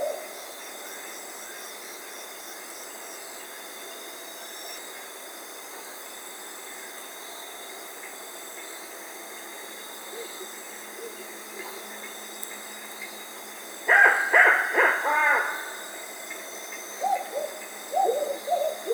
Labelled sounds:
African Wood Owl (Strix woodfordii)